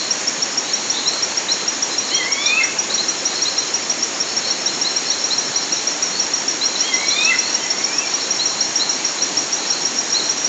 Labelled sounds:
Spectacled Thrush (Turdus nudigenis)
- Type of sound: call